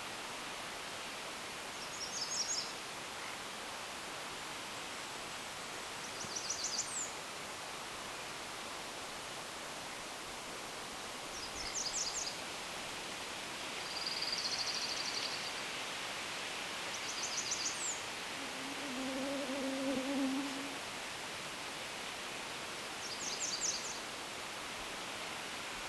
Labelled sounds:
Orange-crowned Warbler (Leiothlypis celata)
- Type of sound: song